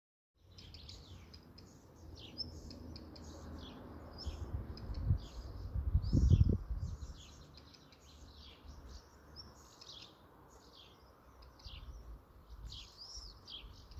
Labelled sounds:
Black Redstart (Phoenicurus ochruros)
- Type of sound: alarm call, call
- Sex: female
- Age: adult
- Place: San Giovanni in Fiore, Provincia di Cosenza, Calabria, Italy
- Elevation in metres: 1100
- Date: 2020-06-02 13:58